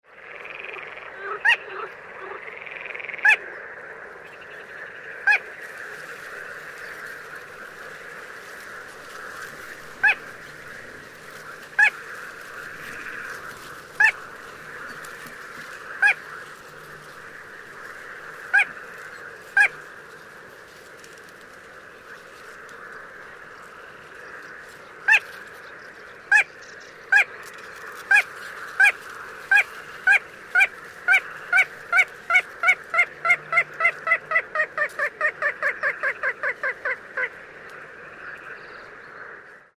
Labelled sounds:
Little Crake (Zapornia parva)
- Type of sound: song
- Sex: male
- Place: Gmina Zatory (near Burlaki), pułtuski, mazowieckie, Poland
- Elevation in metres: 70
- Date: 2018-04-22 12:00